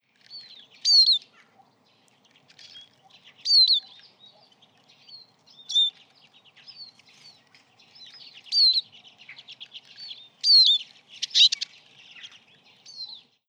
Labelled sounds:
Eurasian Siskin (Spinus spinus)
- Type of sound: call
- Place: Umeå stad, Västerbottens län, Sweden
- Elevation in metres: 10
- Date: 2022-02-23 13:00